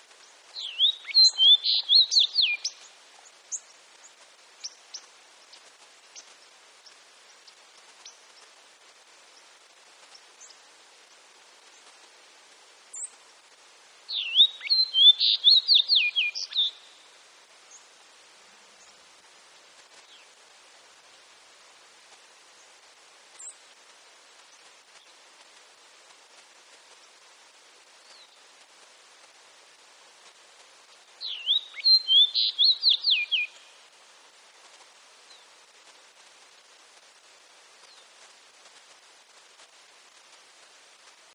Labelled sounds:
Red Fox Sparrow (Passerella iliaca)